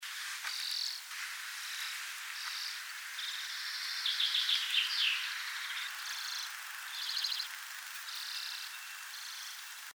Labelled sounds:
Lesser Redpoll (Acanthis cabaret)
- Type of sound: song
- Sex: male
- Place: Lotnisko Jastarnia (near Jastarnia), Powiat pucki, Pomorskie, Poland
- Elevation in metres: 0
- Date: 2022-05-30 11:00
- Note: terytorial male